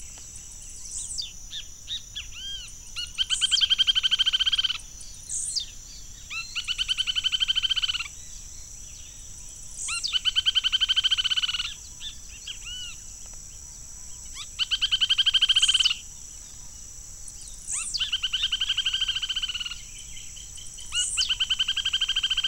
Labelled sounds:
Cinereous-breasted Spinetail (Synallaxis hypospodia)
- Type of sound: song
- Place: Sao Francisco do Conde, Bahia, Brazil
- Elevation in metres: 0
- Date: 2004-02-07 07:00
- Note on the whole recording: ID certainty 100%. (Archiv. tape 309 side A track 33 seq. B)